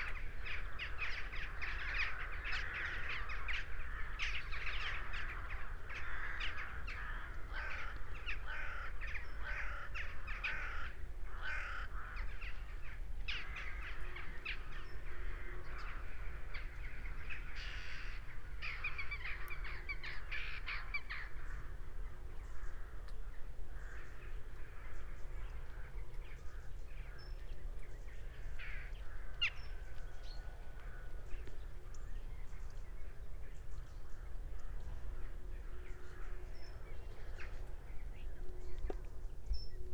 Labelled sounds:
Rook (Corvus frugilegus)